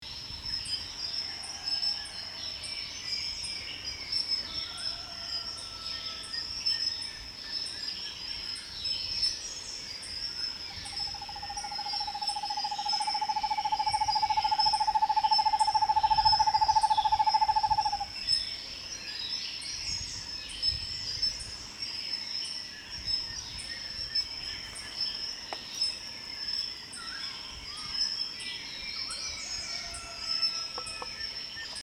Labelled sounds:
Black-capped Screech Owl (Megascops atricapilla)
- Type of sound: song
- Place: Pousada Vila da Glória, Brazil
- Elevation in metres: 20
- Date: 2010-10-31 05:21